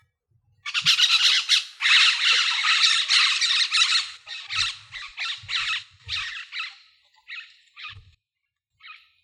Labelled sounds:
Flame-winged Parakeet (Pyrrhura calliptera)
- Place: PNN Chingaza, sector Palacio, Colombia
- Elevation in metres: 3200
- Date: 2021-06-26 12:30